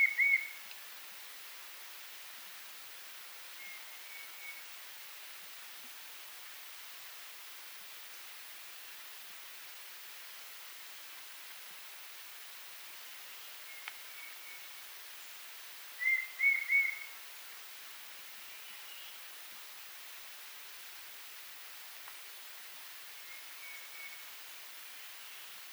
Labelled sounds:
White-bellied Antpitta (Grallaria hypoleuca)
- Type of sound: song